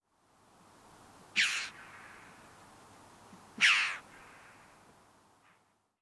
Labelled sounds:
Red-billed Chough (Pyrrhocorax pyrrhocorax)
- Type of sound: call
- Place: Camín Real de la Mesa (near Saliencia), Asturias, Principado de Asturias, Spain
- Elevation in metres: 1700
- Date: 2023-04-02 11:20